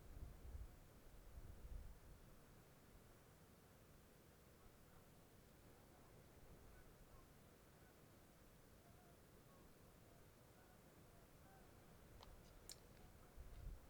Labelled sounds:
Whooper Swan (Cygnus cygnus)
- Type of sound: nocturnal flight call